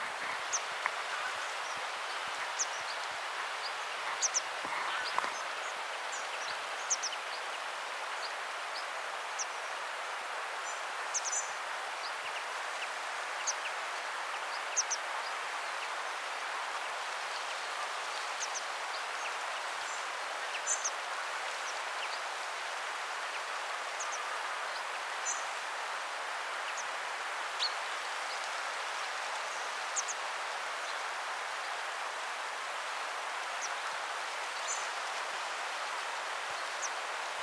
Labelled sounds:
Grey Wagtail (Motacilla cinerea)
- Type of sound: flight call
- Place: Gedser, Kroghage, Denmark
- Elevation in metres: 0
- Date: 2010-09-12 07:11